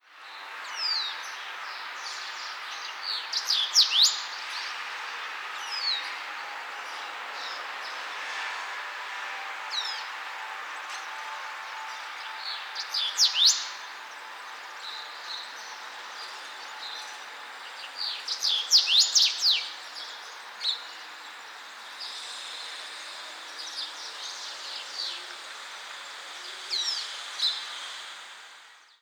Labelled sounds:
House Bunting (Emberiza sahari)
- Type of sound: call, song
- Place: Gafsa, Ksar, Gafsa, Tunisia
- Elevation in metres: 300
- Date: 2016-02-11 07:10